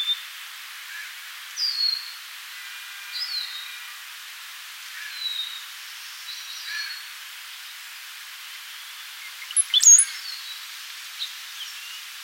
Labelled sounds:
Brown-headed Cowbird (Molothrus ater)
- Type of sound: song